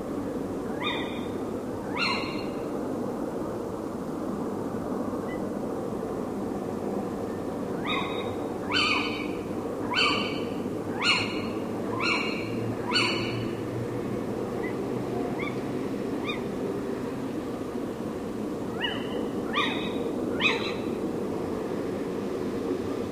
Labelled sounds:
Little Owl (Athene noctua)
- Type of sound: call